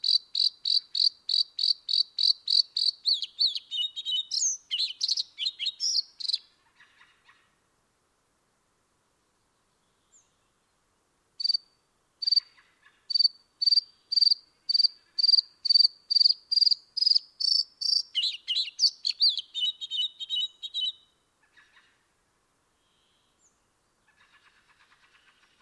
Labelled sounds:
Bluethroat (Luscinia svecica)
- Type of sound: song